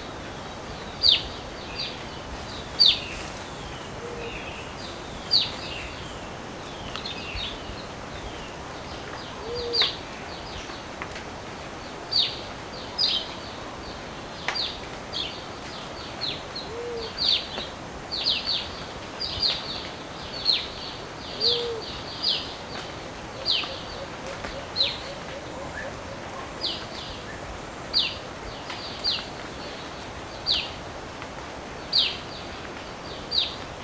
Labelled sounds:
Grey-throated White-eye (Zosterops rendovae)
- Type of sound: call